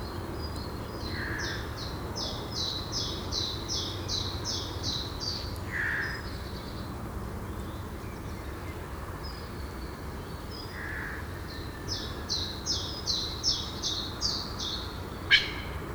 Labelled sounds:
Lady Amherst's Pheasant (Chrysolophus amherstiae)
- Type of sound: call